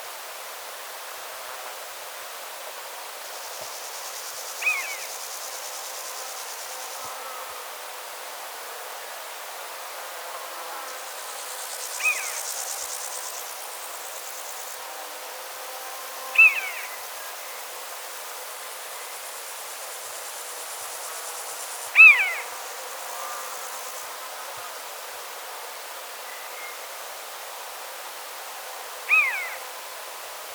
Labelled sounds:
Common Buzzard (Buteo buteo)